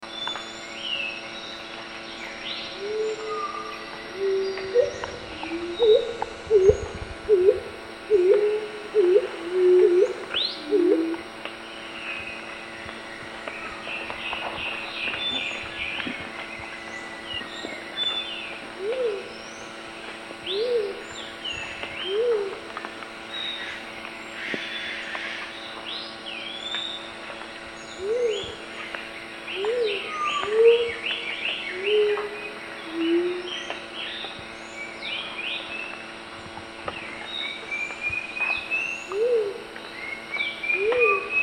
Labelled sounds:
Black-faced Coucal (Centropus melanops)
- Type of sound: song
- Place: Mindanao: Bislig; PICOP, Philippines
- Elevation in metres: 150
- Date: 2010-04-18